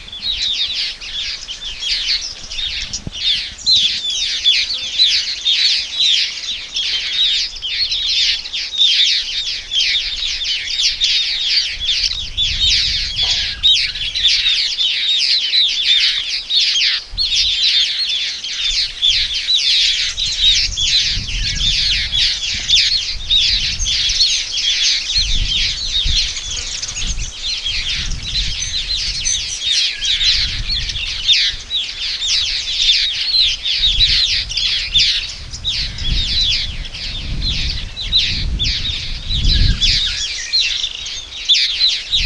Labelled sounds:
South African Cliff Swallow (Petrochelidon spilodera)